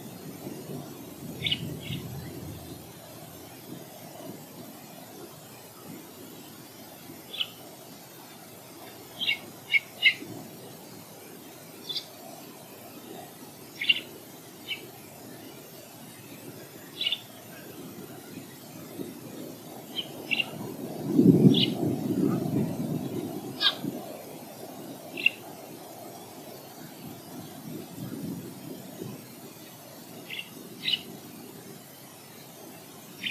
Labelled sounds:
Eurasian Tree Sparrow (Passer montanus)